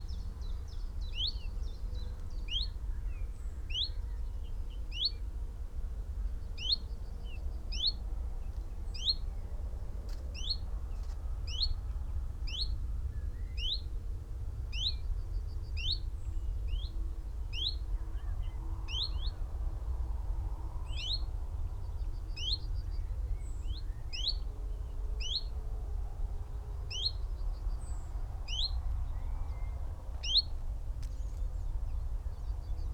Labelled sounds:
Common Chiffchaff (Phylloscopus collybita)
- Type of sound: call, song
- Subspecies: collybita
- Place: Ryedale District (near Helperthorpe), North Yorkshire, England, United Kingdom
- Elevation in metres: 80
- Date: 2022-07-19 06:30